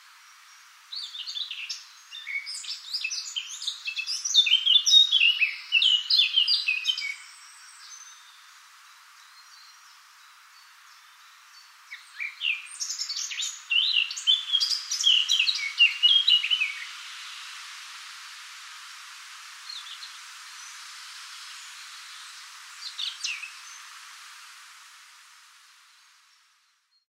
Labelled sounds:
Eurasian Blackcap (Sylvia atricapilla)
- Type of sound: song